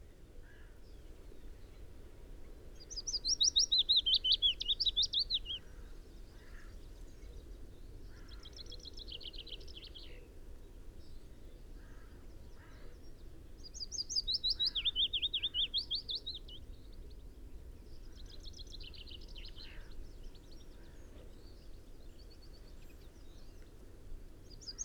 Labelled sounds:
Willow Warbler (Phylloscopus trochilus)
- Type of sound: song
- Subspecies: trochilus
- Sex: male
- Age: adult
- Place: Ryedale District (near Helperthorpe), North Yorkshire, England, United Kingdom
- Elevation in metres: 80
- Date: 2020-06-27 08:22
- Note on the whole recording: Willow warbler song ... dpa 4060s in parabolic to MIxPre3 ... not edited ... background noise